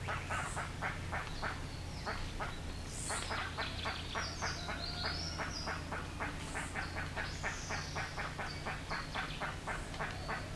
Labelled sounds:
Andean Guan (Penelope montagnii)
- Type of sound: call